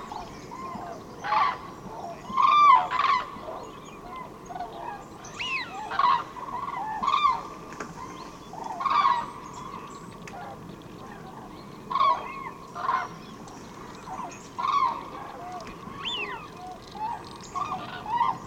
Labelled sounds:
Common Crane (Grus grus)
- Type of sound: call